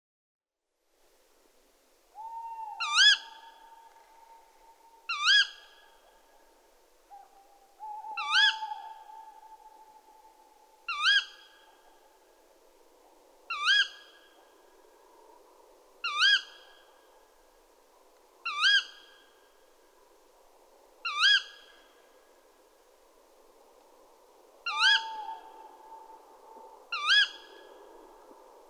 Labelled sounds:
Tawny Owl (Strix aluco)
- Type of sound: begging call, song
- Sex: female, male
- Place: Gmina Sztabin (near Wilkownia), augustowski, podlaskie, Poland
- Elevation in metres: 130
- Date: 2018-03-24 19:20